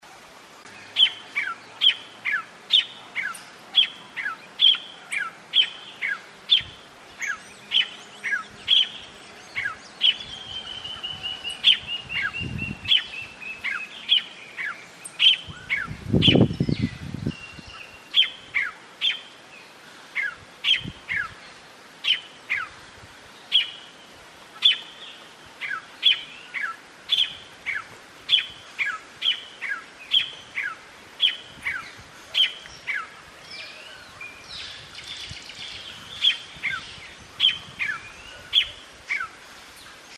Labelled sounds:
Yellow-tailed Oriole (Icterus mesomelas)
- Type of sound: song
- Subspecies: taczanowskii
- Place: Carretera Limón - La Victoria, Macará, Loja, Ecuador
- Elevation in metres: 950
- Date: 2011-11-17 17:30